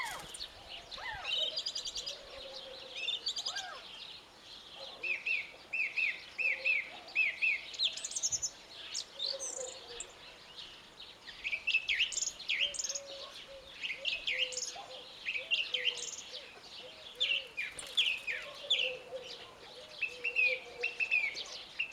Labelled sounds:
Song Thrush (Turdus philomelos)
- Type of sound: song